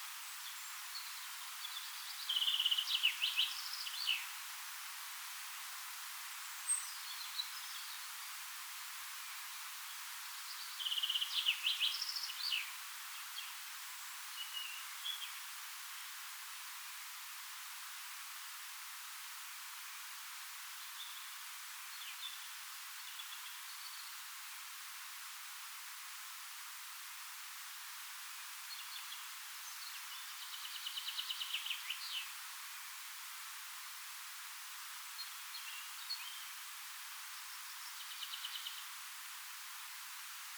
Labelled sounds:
Common Chaffinch (Fringilla coelebs)
- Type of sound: song